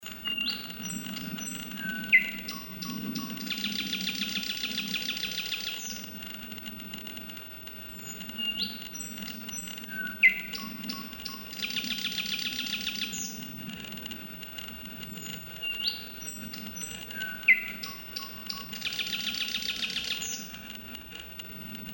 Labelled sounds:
Thrush Nightingale (Luscinia luscinia)
- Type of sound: song
- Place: Mörbylånga, Kalmar County, Sweden
- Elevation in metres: 10
- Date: 2014-05-31 23:45
- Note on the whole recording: An untypical thrush nightingale with a broad variety of sounds. A calm and silent night with not many other birds singing. Two typical thrush nightingales sang at distance. Unfortunately I forgot to turn of the IS on my lens